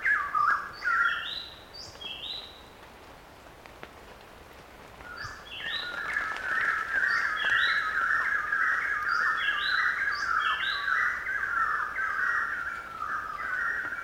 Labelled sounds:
Chestnut Wood Quail (Odontophorus hyperythrus)
- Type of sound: song